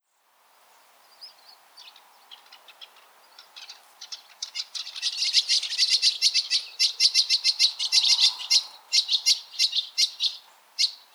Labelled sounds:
Eurasian Tree Sparrow (Passer montanus)
- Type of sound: call
- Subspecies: montanus
- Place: Järveküla, Tarvastu Parish, Viljandi County, Estonia
- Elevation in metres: 50
- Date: 2020-12-31 13:30
- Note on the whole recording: Chet and slie calls. HPF NR